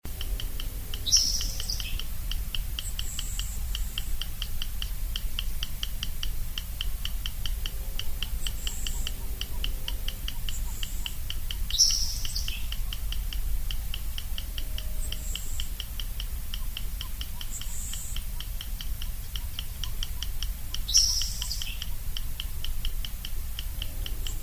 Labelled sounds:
Nelson's Sparrow (Ammospiza nelsoni)
- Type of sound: song
- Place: Foam Lake No. 276 (near Margo), Division No. 10, Saskatchewan, Canada
- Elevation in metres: 550
- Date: 2013-05-31 23:00